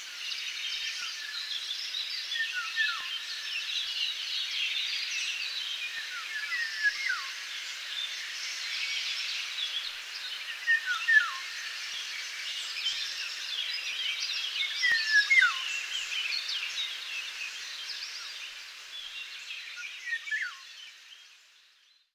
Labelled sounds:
Eurasian Golden Oriole (Oriolus oriolus)
- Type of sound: song